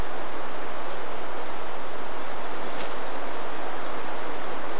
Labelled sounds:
Blue-tailed Emerald (Chlorostilbon mellisugus)
- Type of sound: call
- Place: Parque Regional Barbas-Bremen, Filandia, Quindio. Sector Barbas, Colombia
- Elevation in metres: 1800
- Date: 2008-01-17 11:00